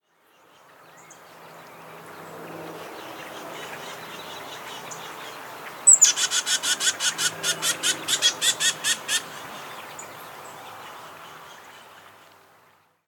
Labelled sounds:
Black-crested Titmouse (Baeolophus atricristatus)
- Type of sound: call
- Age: adult
- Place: Frontera Audubon, Weslaco, Hidalgo County, Texas, United States
- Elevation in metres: 30
- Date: 2019-11-02 10:30